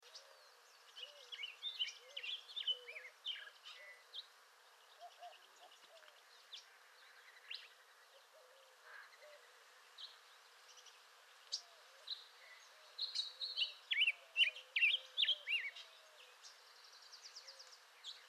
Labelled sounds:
Black-headed Grosbeak (Pheucticus melanocephalus)
- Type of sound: song
- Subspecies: melanocephalus
- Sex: male
- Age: adult
- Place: Silver Creek, Perilla Mountains, Cochise County, Arizona, United States
- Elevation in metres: 1300
- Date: 2020-04-30 08:49
- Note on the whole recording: song by a migrant